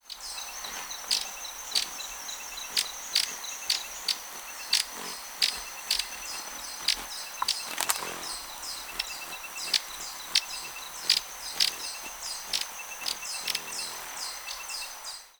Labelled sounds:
Versicolored Emerald (Chrysuronia versicolor)
- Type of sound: flight call, song
- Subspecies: versicolor
- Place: Reserva Guaraní, Misiones, Argentina
- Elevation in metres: 460
- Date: 2018-07-18 10:30